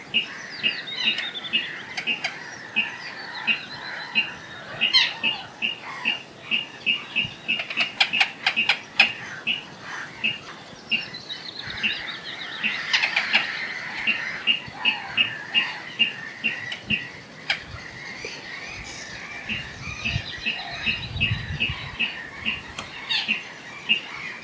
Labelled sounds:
Water Rail (Rallus aquaticus)
- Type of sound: song
- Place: Siikalahti, Parikkala, South Karelia, Finland
- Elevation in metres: 70
- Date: 2015-06-05 07:00